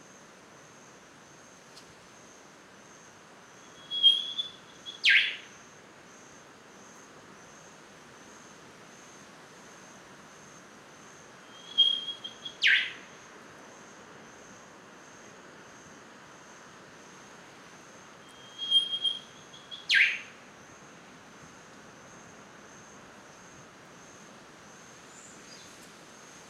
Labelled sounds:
Tongan Whistler (Pachycephala jacquinoti)
- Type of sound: song